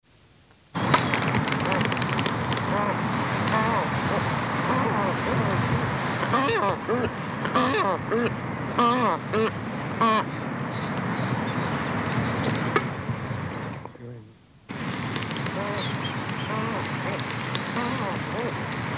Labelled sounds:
Waved Albatross (Phoebastria irrorata)
- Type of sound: call
- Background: Sula nebouxii (high-pitched whining)
- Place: Galápagos: Isla Española, Ecuador
- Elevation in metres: 10
- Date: 1984-05-05 09:30